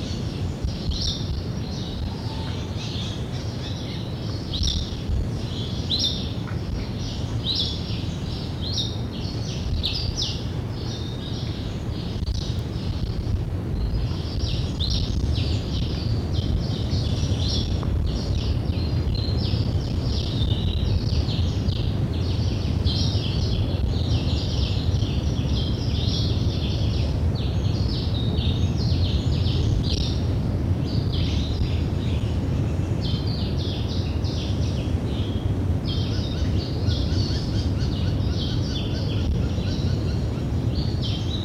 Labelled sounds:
Micronesian Myzomela (Myzomela rubratra)
- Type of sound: dawn chorus